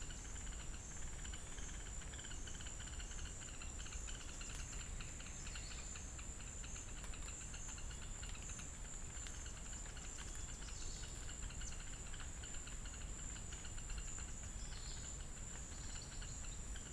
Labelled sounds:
Plain-brown Woodcreeper (Dendrocincla fuliginosa)
- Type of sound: song